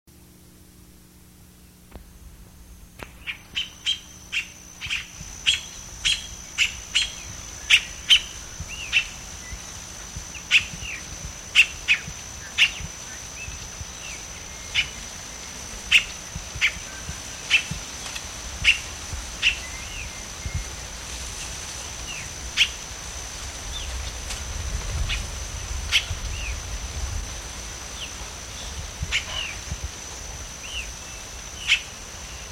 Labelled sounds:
Scarlet-throated Tanager (Compsothraupis loricata)
- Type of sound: call?
- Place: Hyacinth valley camp, Piaui, Brazil
- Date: 2001-06-17 8:36